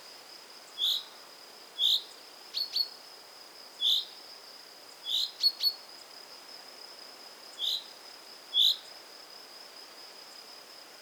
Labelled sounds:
Common Chaffinch (Fringilla coelebs)